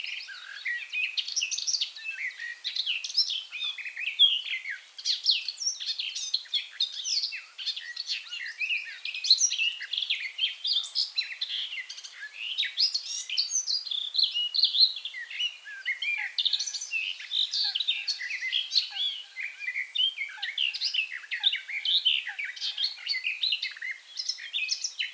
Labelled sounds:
Garden Warbler (Sylvia borin)
- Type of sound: song